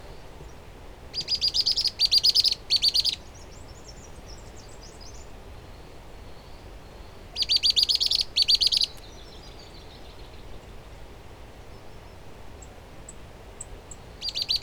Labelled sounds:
Puna Thistletail (Asthenes helleri)
- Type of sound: song
- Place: Muñamachay, La Paz, BO, Bolivia
- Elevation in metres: 3458
- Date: 2006-10-03 06:24
- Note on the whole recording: track T1161. Habitat: Cloudforest. Weather: Cold, overcast. Perch height: 1m. Distance to observer: 5m. Id-ed by: Voice+sight. Sex of main vocalizer: M?. Number vocalizing: 1